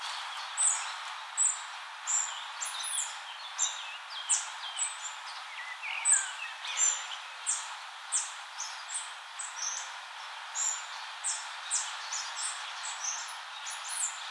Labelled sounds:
Spotted Flycatcher (Muscicapa striata)
- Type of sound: song
- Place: Hollandsche Rading, Hilversum, Noord-Holland, Netherlands
- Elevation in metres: 0
- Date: 2018-05-12 12:46